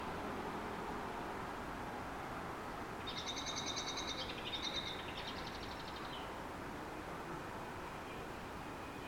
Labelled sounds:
Common Blackbird (Turdus merula)
- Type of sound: alarm call
- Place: Great Britain (near London), Greater London, England, United Kingdom
- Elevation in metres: 70
- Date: 2021-02-26 21:50